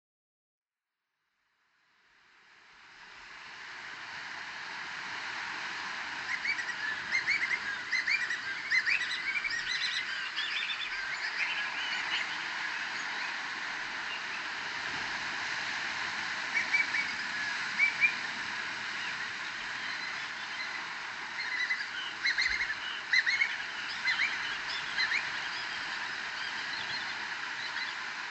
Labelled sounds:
Barolo Shearwater (Puffinus baroli)
- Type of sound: flight call, song
- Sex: female, male
- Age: adult
- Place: Isla de la Gomera (near Alajeró), Santa Cruz de Tenerife, Canarias, Spain
- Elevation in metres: 10
- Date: 2020-12-19 06:00
- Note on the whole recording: Good courtship ambience in one of the best colonies of the Canary Islands